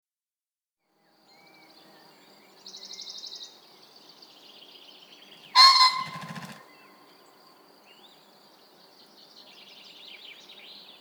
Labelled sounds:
Common Pheasant (Phasianus colchicus)
- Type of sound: song
- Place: Forêt Domaniale des Trois Pignons (near Arbonne-la-Forêt), Seine-et-Marne, Île-de-France, France
- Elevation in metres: 70
- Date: 2002-05-15 09:30